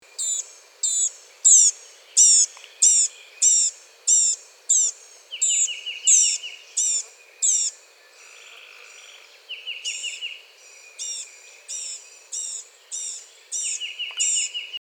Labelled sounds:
Blue-grey Gnatcatcher (Polioptila caerulea)
- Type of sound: call
- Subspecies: caerulea
- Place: Jack's Bay, White River NWR, Arkansas Co., Arkansas, United States
- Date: 2009-04-27 08:30